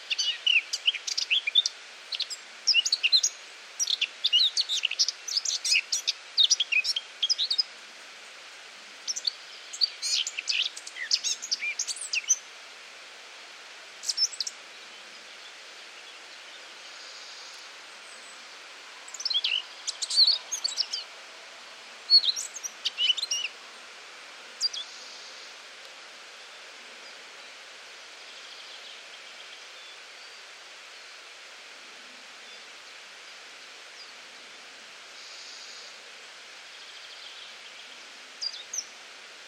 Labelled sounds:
Eurasian Blackcap (Sylvia atricapilla)
- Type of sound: song